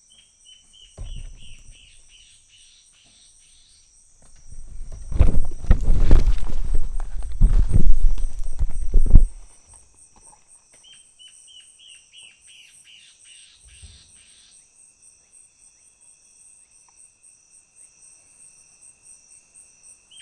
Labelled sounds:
Peruvian Warbling Antbird (Hypocnemis peruviana)
- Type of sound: song